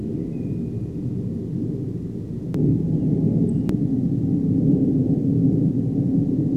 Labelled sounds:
Little Ringed Plover (Charadrius dubius)
- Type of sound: nocturnal flight call
- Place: Cimetière du Père Lachaise, France
- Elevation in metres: 90
- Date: 2024-03-19 04:27